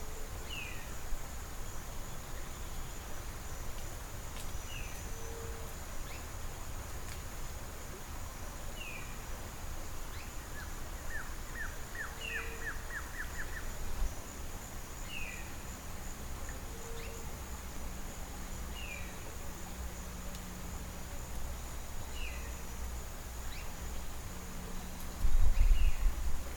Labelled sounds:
Crane Hawk (Geranospiza caerulescens)
- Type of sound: song
- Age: adult
- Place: Foz do rio Sucupira, Porto Franco, Maranhão, Brazil
- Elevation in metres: 140
- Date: 2023-07-07 9:14
- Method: in the hand